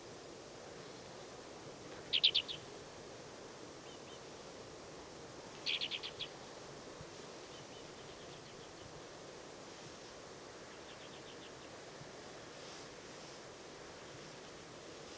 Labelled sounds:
Alpine Accentor (Prunella collaris)
- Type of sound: flight call
- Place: Arrondissement d'Arles (near Saint-Rémy-de-Provence), Bouches-du-Rhone, Provence-Alpes-Côte d'Azur, France
- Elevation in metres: 260
- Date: 2022-02-12 17:30